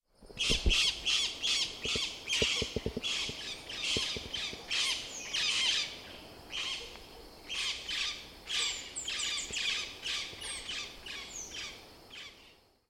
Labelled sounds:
Bronze-winged Parrot (Pionus chalcopterus)
- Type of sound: flight call
- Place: Pichincha: ridge between Río Mindo and Río Nambillo, 3 km SE Mindo, Ecuador
- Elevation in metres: 1600
- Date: 2016-07-19 07:30